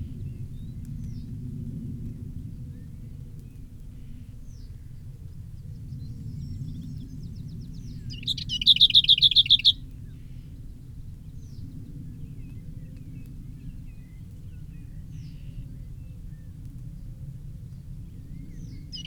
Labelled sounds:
Lesser Whitethroat (Curruca curruca)
- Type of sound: song